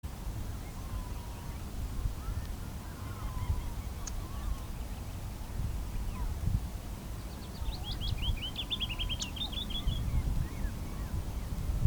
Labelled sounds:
Peregrine Falcon (Falco peregrinus)
- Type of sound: flight call
- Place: Zapolyarnyy rayon, Nenetskiy, Russian Federation
- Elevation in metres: 0
- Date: 2017-06-22 20:00